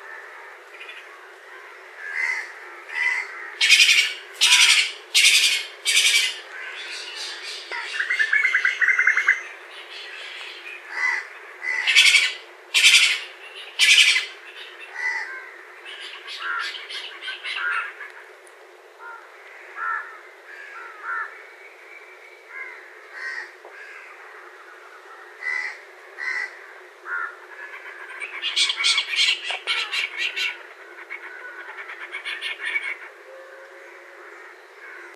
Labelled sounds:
Spotted Owlet (Athene brama)
- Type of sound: call